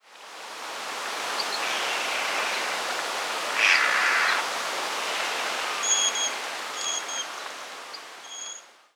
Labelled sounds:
Chestnut-bellied Rock Thrush (Monticola rufiventris)
- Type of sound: call
- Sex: male
- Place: Mount Victoria, Myanmar
- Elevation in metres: 2500
- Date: 2019-11-21 16:28
- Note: Raspy call of a male perched atop a tree at sunset. Not sure what is making the high sounds at the end of the recording